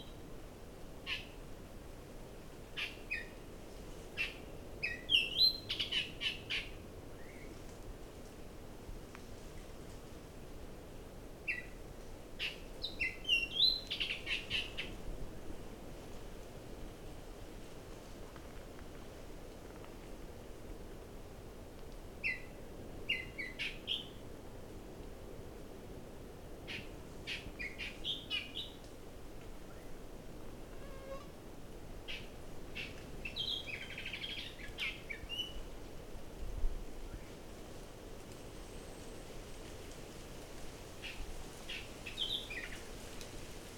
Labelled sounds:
Cook Reed Warbler (Acrocephalus kerearako)
- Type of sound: call, song
- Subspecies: kerearako
- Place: Mangaia, Puna Keia, New Zealand
- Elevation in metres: 50
- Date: 2017-03-13 11:00
- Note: Common denizen in a variety of habitats, this individual was my first encounter: this one on the interior plateau in thick forest. (same individual)